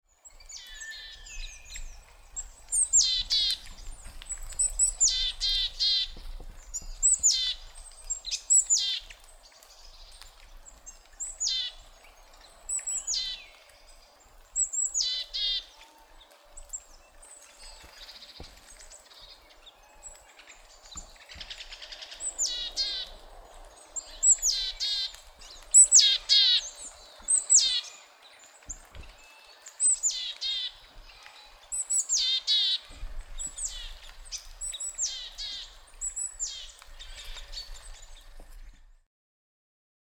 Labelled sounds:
Willow Tit (Poecile montanus)
- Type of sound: call
- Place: Gmina Lipowiec Kościelny, mławski, mazowieckie, Poland
- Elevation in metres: 160
- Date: 2017-03-20 09:30